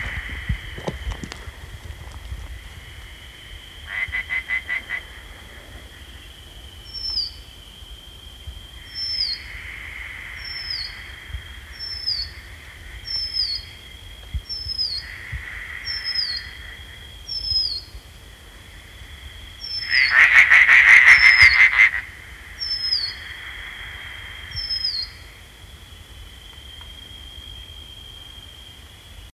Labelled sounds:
Band-winged Nightjar (Systellura longirostris)
- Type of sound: song